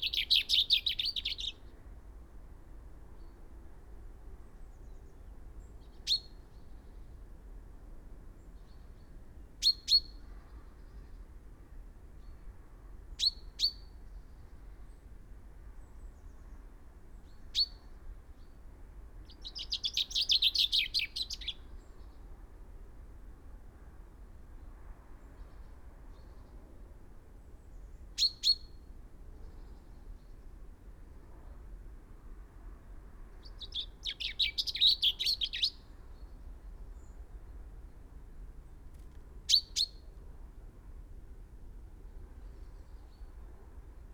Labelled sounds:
Common Chaffinch (Fringilla coelebs)